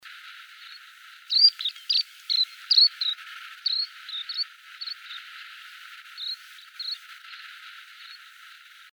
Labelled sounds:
Least Sandpiper (Calidris minutilla)
- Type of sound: flight call
- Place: Playón Rio Orteguaza - Vereda Canelos, Colombia
- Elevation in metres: 240
- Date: 2021-12-29 14:00